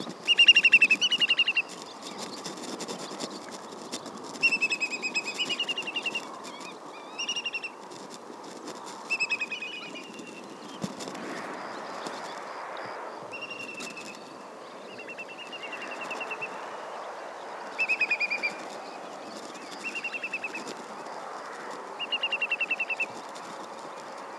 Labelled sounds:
Eurasian Whimbrel (Numenius phaeopus)
- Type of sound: call
- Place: Daviaud, les Banches 2, France
- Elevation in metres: 0
- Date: 2022-04-21 19:04